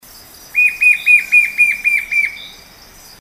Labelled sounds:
White-shouldered Fire-eye (Pyriglena leucoptera)
- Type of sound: song
- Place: RPPN Serra Bonita, Camacan, Bahia, Brazil
- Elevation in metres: 750
- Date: 2009-01-20 18:00
- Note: Macho, adulto em resposta a playback